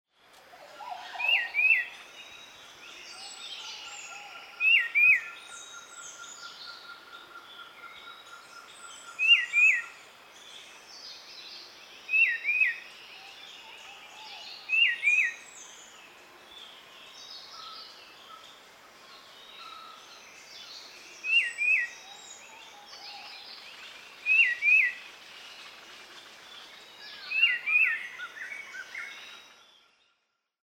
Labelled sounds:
White-breasted Wood Wren (Henicorhina leucosticta)
- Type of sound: song
- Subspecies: costaricensis
- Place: Rancho Naturalista, Costa Rica
- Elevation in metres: 850
- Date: 2010-03-27 05:57
- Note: Song phrases from a single bird